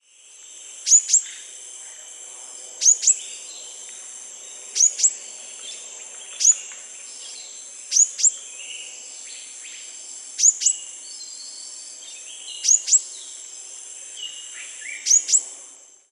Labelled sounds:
Yellow-breasted Flowerpecker (Prionochilus maculatus)
- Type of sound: call
- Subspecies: maculatus
- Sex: male
- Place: Johor, Panti Forest Reserve, Bunker Trail, Malaysia
- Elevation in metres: 10
- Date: 2018-09-30 08:30